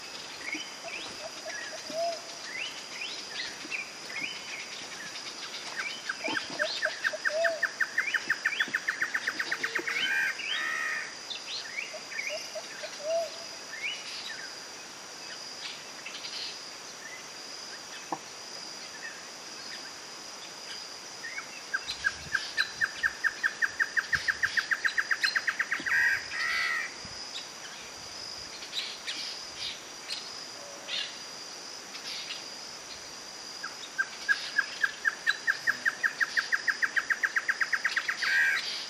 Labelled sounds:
Great Antshrike (Taraba major)
- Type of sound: song
- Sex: male
- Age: adult
- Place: Monte Alegre Rio Paranã-Comunidade Sucuri-Bocão, Brazil
- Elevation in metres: 340
- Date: 2023-04-11 6:53
- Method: in the hand